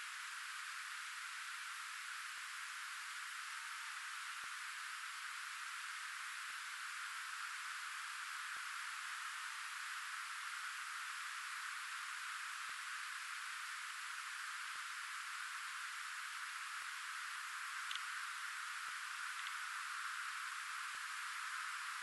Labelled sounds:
Tawny Owl (Strix aluco)
- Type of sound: call